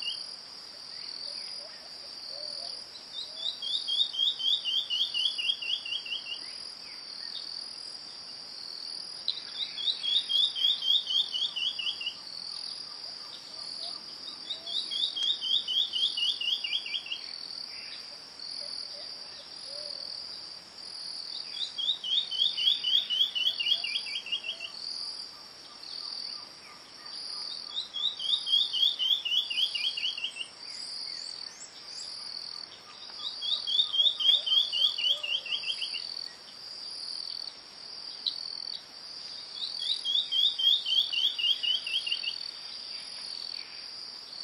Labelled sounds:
Dusky Leaftosser (Sclerurus obscurior)